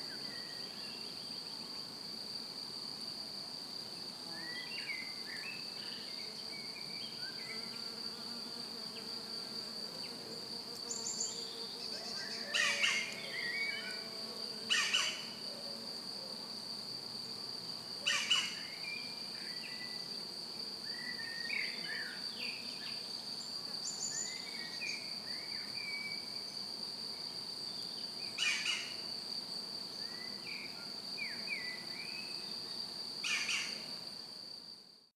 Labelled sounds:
European Green Woodpecker (Picus viridis)
- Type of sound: call